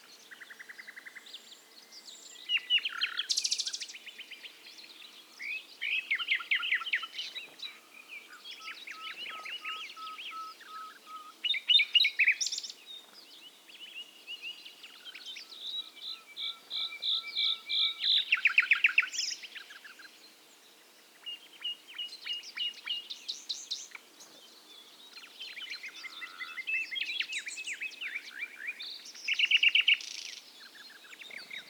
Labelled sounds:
Common Nightingale (Luscinia megarhynchos)
- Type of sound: song